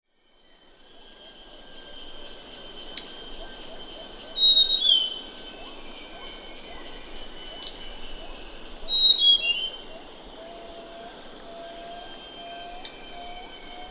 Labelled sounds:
Grey-chested Jungle Flycatcher (Cyornis umbratilis)
- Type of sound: song
- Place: SAFE project, Sabah, Borneo, Malaysia
- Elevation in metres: 400